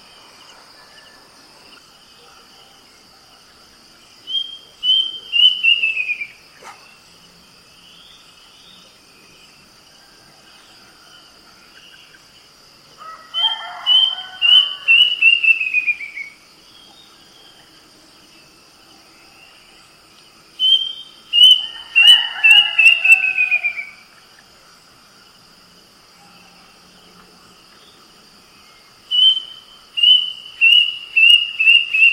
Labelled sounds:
Plaintive Cuckoo (Cacomantis merulinus)
- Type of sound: song